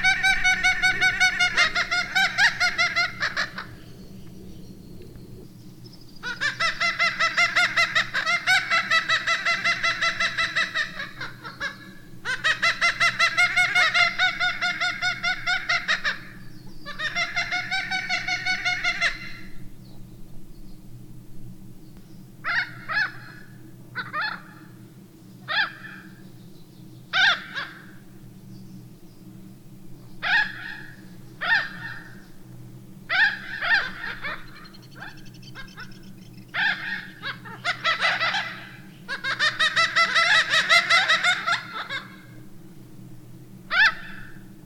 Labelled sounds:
Maroon-fronted Parrot (Rhynchopsitta terrisi)